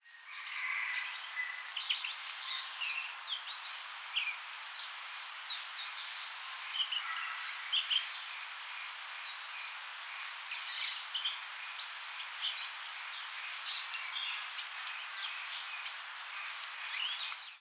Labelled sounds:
Asian Brown Flycatcher (Muscicapa dauurica)
- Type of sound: subsong
- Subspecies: dauurica
- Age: adult
- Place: Dairy Farm Nature Park, Singapore
- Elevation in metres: 50
- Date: 2021-03-07 12:30